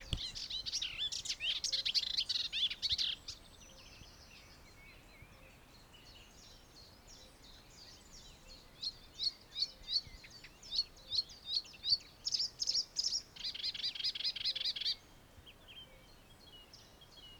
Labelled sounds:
Melodious Warbler (Hippolais polyglotta)
- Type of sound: song
- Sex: male
- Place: Pontorson, Manche, Normandie, France
- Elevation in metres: 20
- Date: 2020-05-04 09:30